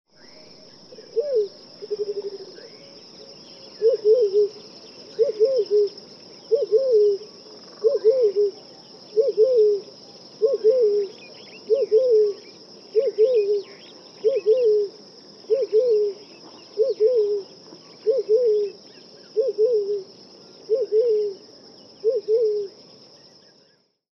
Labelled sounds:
Mourning Collared Dove (Streptopelia decipiens)
- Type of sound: song
- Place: Kilimanjaro Golf and Wildlife Estate, Usa River, Arusha, Tanzania
- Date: 2019-11-10 09:00